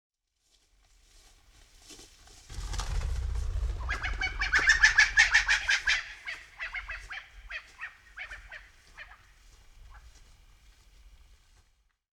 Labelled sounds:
Natal Spurfowl (Pternistis natalensis)
- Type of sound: alarm call
- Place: Makhado Local Municipality (near Louis Trichardt), Vhembe District Municipality, Limpopo, South Africa
- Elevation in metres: 1100
- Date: 2023-09-01 18:00
- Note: Two birds calling when flushed